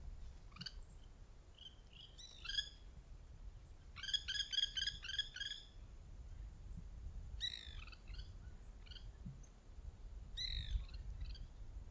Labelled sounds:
White Woodpecker (Melanerpes candidus)
- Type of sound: song
- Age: adult
- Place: Piedras Blancas, La Paz Department, Entre Ríos, Entre Rios, Argentina
- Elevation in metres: 20
- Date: 2022-02-22 16:30